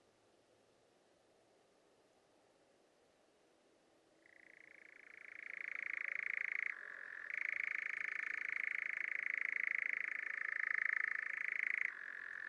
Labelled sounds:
European Nightjar (Caprimulgus europaeus)
- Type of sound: song